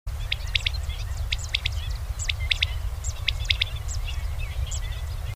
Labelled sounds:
Common Quail (Coturnix coturnix)
- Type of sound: song
- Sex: male
- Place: sidi moussa-oualidia, el jadida, marruecos, Morocco
- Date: 2017-06-19